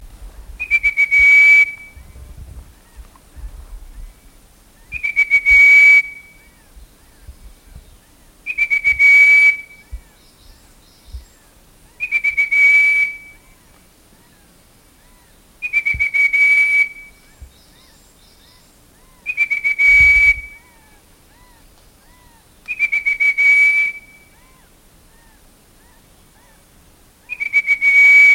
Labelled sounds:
Rusty-breasted Wren-Babbler (Gypsophila rufipectus)
- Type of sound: song
- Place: Sumatra, Gunung Kerinci, Indonesia
- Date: 2002-04-21